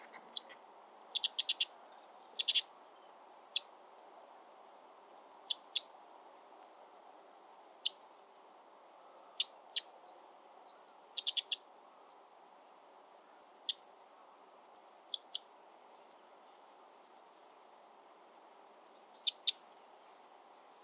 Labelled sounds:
Spotted Flycatcher (Muscicapa striata)
- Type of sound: call
- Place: Degernäs, Umeå, Västerbottens län, Sweden
- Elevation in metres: 10
- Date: 2018-08-22 07:00